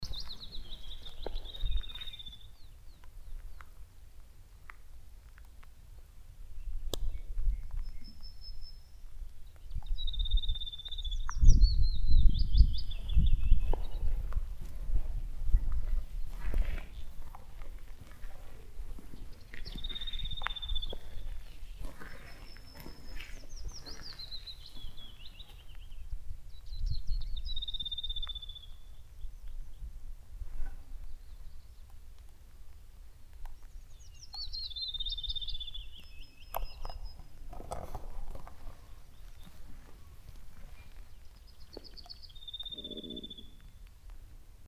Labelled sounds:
Lesser Whitethroat (Curruca curruca)
- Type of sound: song
- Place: Laimjala Parish, Saare maakond, Estonia
- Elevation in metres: 10
- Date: 2015-05-21 07:00
- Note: Sylvia curruca? Bird was shortly seen and looked like this species. The bird was moving from open landscape (alvars with junipers) to more closed (foliage trees and bushes)